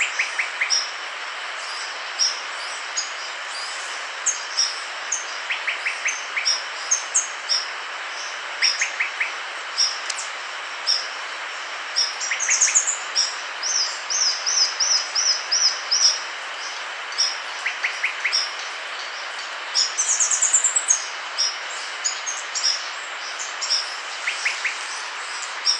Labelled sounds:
Whiskered Wren (Pheugopedius mystacalis)
- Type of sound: call